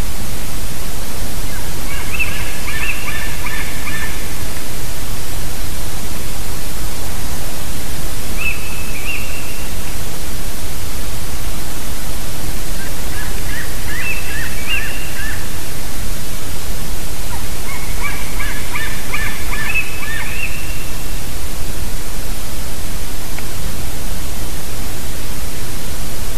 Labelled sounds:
White-tailed Eagle (Haliaeetus albicilla)